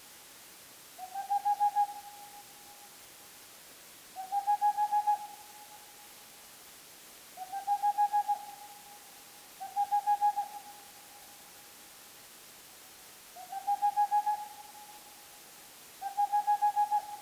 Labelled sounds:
Boreal Owl (Aegolius funereus)
- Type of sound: song